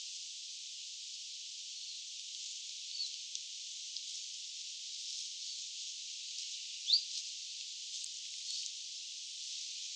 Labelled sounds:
Common Chiffchaff (Phylloscopus collybita)
- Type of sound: call
- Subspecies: tristis
- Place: Dosolo (near Villastrada), Provincia di Mantova, Lombardia, Italy
- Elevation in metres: 20
- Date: 2020-11-01 14:17